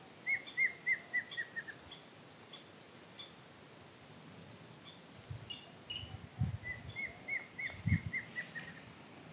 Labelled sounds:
Plain Antvireo (Dysithamnus mentalis)
- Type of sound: song
- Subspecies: mentalis
- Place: PETP Jacarandá, Teresópolis, State of Rio de Janeiro, Brazil
- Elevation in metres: 1000
- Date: 2021-08-09 09:00